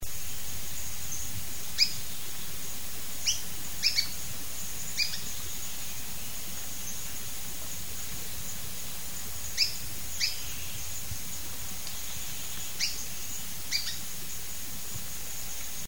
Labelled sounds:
White-throated Spadebill (Platyrinchus mystaceus)
- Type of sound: call
- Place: Boraceia Biological Station, SP state, Brazil
- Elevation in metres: 890